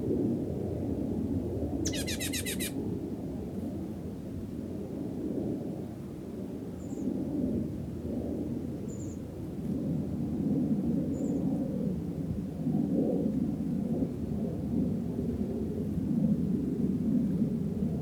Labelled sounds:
Oak Titmouse (Baeolophus inornatus)
- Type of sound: song